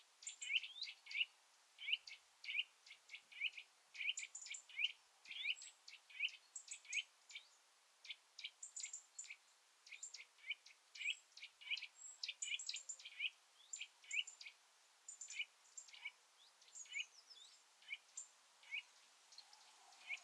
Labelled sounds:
Eurasian Nuthatch (Sitta europaea)
- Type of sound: alarm call, call
- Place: near Hascombe, Surrey, England, United Kingdom
- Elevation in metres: 120
- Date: 2019-09-08 06:49